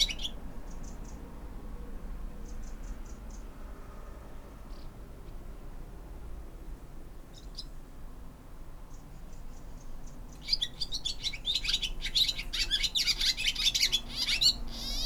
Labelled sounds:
Barn Swallow (Hirundo rustica)
- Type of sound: call